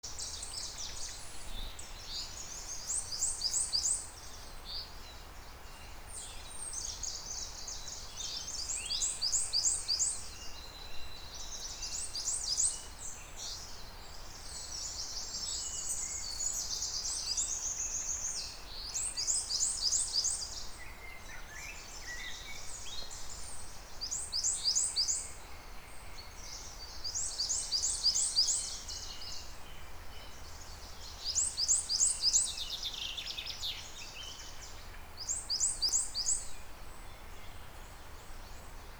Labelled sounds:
Coal Tit (Periparus ater)
- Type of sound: song
- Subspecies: gaddi
- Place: Sym, Astara, Azerbaijan
- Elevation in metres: 500
- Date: 2019-04-17 08:30